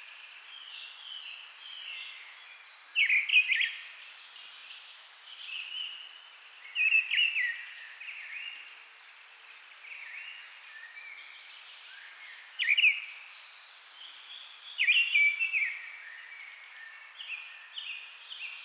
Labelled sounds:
Mistle Thrush (Turdus viscivorus)
- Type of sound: song